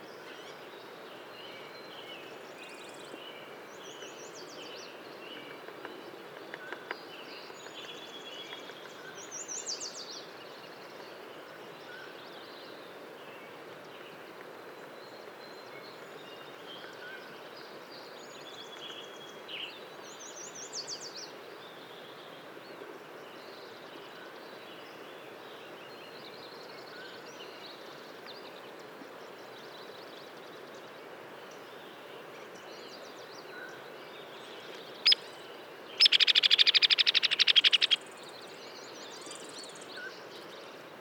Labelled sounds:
Hairy Woodpecker (Leuconotopicus villosus)